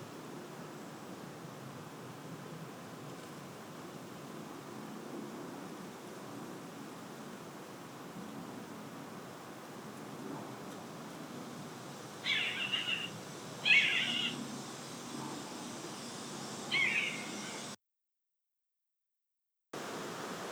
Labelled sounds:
Common Buzzard (Buteo buteo)
- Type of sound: begging call